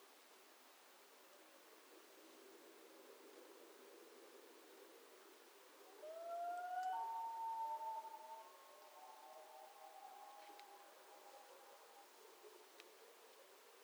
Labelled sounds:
Common Loon (Gavia immer)